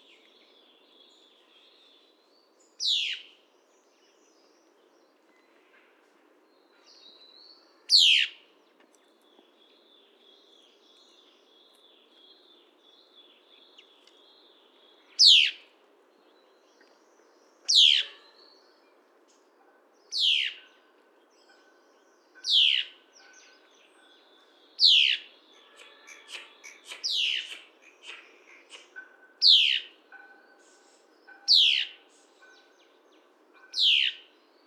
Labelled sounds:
White-browed Laughingthrush (Pterorhinus sannio)
- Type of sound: call